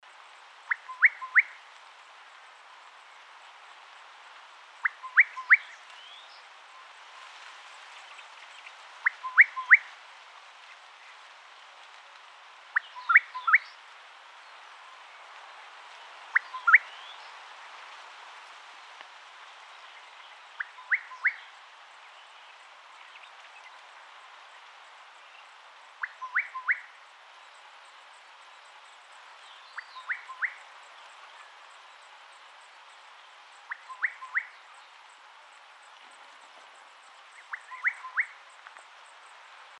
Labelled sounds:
Gorgeous Bushshrike (Telophorus viridis)
- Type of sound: song
- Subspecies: nigricauda
- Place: Arabuko-Sokoke Forest, Kenya
- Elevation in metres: 60
- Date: 2018-12-03 16:30